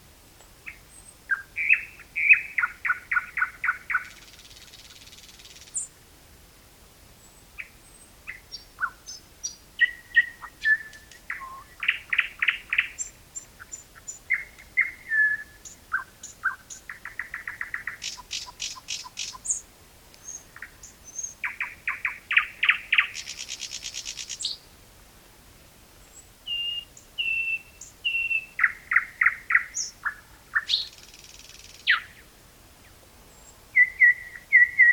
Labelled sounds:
Thrush Nightingale (Luscinia luscinia)
- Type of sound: song
- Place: Vändra, Põhja-Pärnumaa Rural Municipality, Pärnu maakond, Estonia
- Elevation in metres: 2
- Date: 2020-05-25 01:00